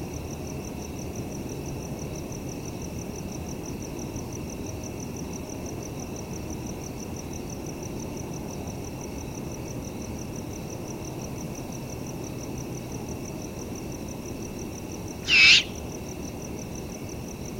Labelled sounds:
Great Horned Owl (Bubo virginianus)
- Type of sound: begging call